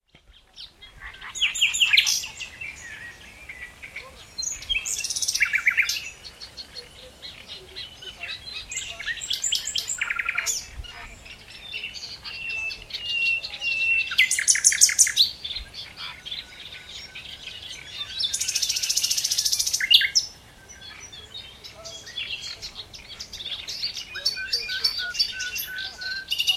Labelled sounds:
Common Nightingale (Luscinia megarhynchos)
- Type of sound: song
- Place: Gmina Czernica, wrocławski, Lower Silesian Voivodeship, Poland
- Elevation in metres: 130
- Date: 2014-05-12 13:30